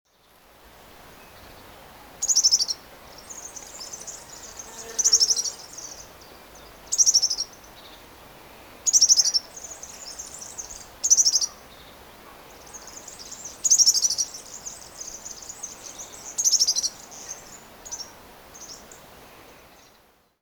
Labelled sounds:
European Serin (Serinus serinus)
- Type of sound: call, song
- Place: La Mallada (near Valencia), Valencia, Comunidad Valenciana, Spain
- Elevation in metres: 0
- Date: 2021-02-06 10:28
- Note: Pine forest near the coast